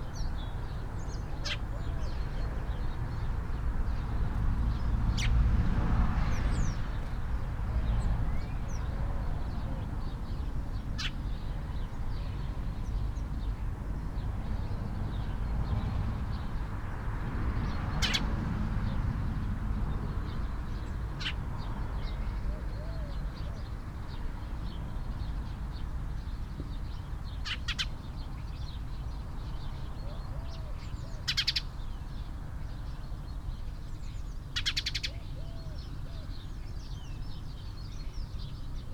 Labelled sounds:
Eurasian Tree Sparrow (Passer montanus)
- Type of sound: call